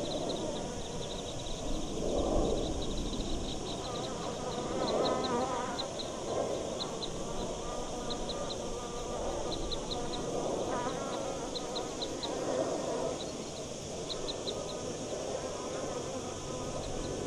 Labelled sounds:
Red Crossbill (Loxia curvirostra)